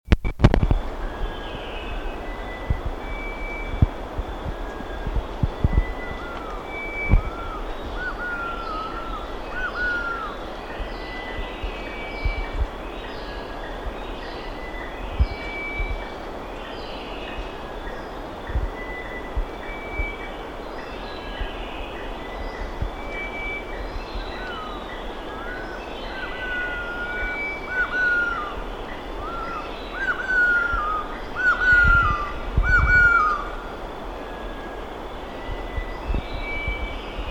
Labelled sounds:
Chestnut-breasted Wren (Cyphorhinus thoracicus)
- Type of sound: song
- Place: SFF Otún Quimbaya, vereda La Suiza, Colombia
- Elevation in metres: 1950
- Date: 2001-07-07